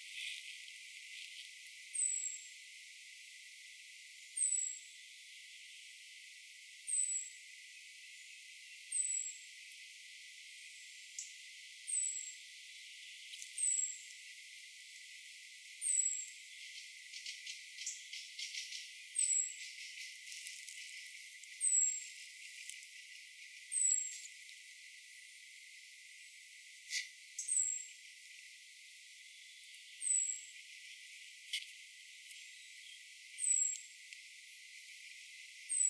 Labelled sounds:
European Robin (Erithacus rubecula)
- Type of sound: alarm call